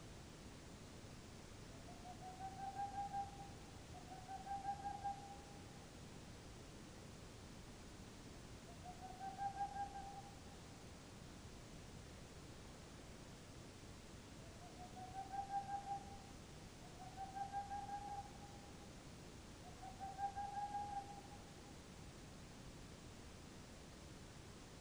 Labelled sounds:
Boreal Owl (Aegolius funereus)
- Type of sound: song